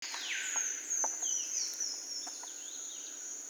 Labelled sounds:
White-eyed Stipplethroat (Epinecrophylla leucophthalma)
- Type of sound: song
- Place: Portel, state of Pará., Brazil
- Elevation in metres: 70
- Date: 2021-09-17 06:00